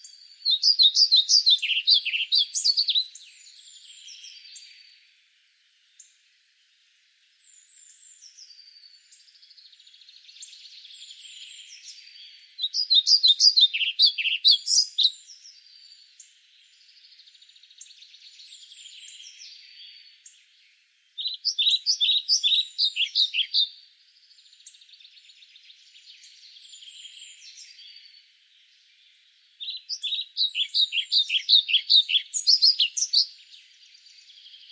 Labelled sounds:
European Pied Flycatcher (Ficedula hypoleuca)
- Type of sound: song